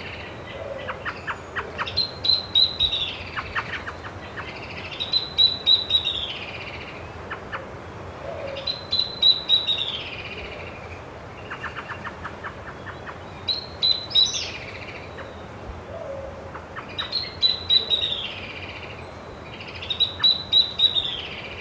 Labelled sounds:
Line-cheeked Spinetail (Cranioleuca antisiensis)
- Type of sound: song